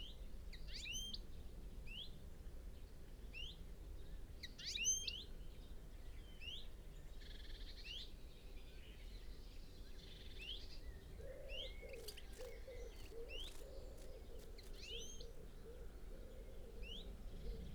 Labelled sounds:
European Goldfinch (Carduelis carduelis)